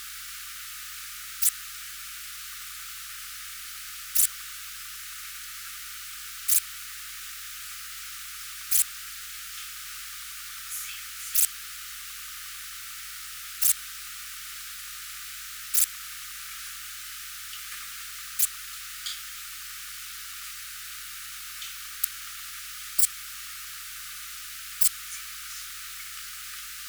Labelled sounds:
Maquis Bush-cricket (Rhacocleis silvestrii)
- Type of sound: calling song